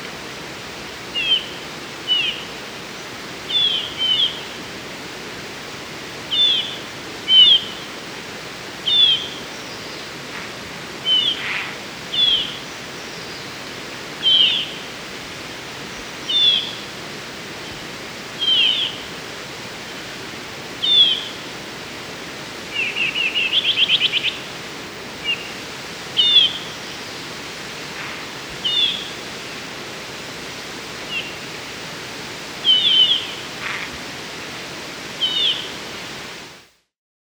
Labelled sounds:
Stripe-throated Yuhina (Yuhina gularis)
- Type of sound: call